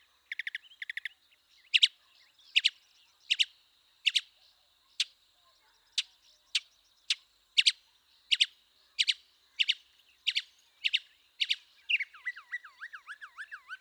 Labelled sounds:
Northern Mockingbird (Mimus polyglottos)